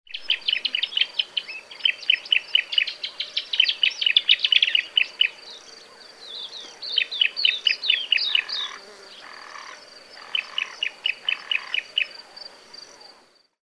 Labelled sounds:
Bar-throated Apalis (Apalis thoracica)
- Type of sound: song
- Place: South of Swellendam, Western Cape, South Africa
- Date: 2017-09-28 16:00